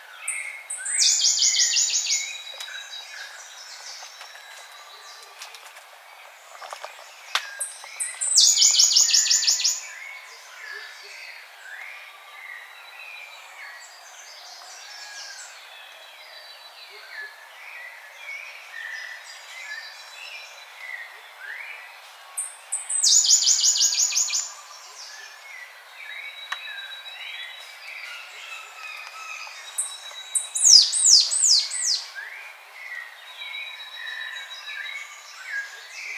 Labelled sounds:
White-eared Ground Sparrow (Melozone leucotis)
- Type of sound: song
- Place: Monteverde Cloudforest Reserve, Costa Rica
- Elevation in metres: 1500
- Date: 2022-04-21 06:30